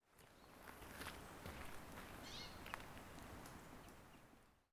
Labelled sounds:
Brambling (Fringilla montifringilla)
- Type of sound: call
- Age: adult
- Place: Isle of Rum, Scotland, United Kingdom
- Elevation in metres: 10
- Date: 2021-11-11 10:30